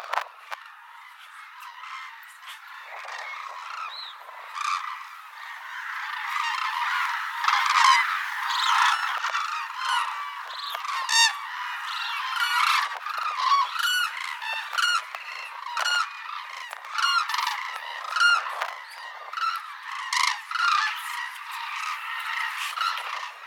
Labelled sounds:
Hooded Crane (Grus monacha)
- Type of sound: flight call